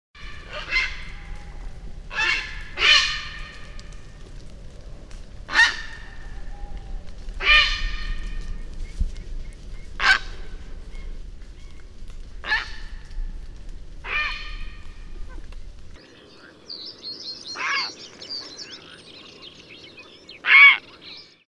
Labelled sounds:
Grey Heron (Ardea cinerea)
- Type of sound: call
- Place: Fontenelle, Côte-d'Or, Bourgogne-Franche-Comté, France
- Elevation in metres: 220
- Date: 2005-09-11 06:00